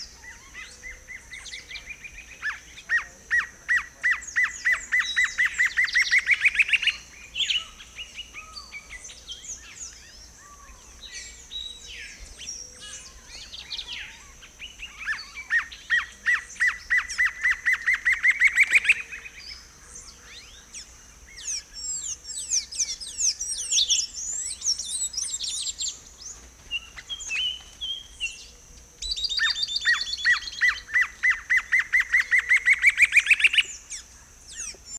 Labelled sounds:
Black-crested Antshrike (Sakesphorus canadensis)
- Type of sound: song